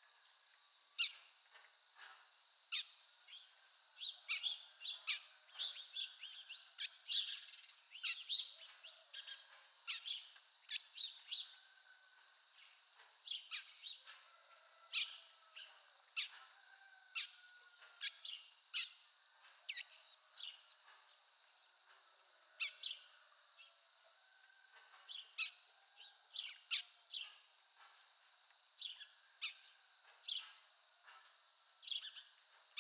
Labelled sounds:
White-throated Towhee (Melozone albicollis)